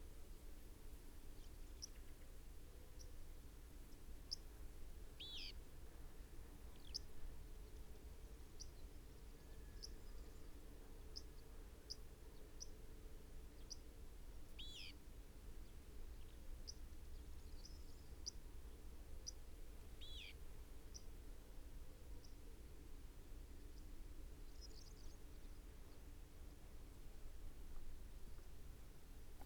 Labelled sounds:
Corn Bunting (Emberiza calandra)
- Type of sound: call